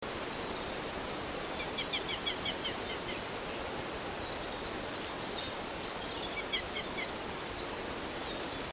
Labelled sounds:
Brown Parisoma (Curruca lugens)
- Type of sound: song
- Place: Born Free, Menagesha town, Ethiopia
- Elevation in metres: 2531
- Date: 2010-02-21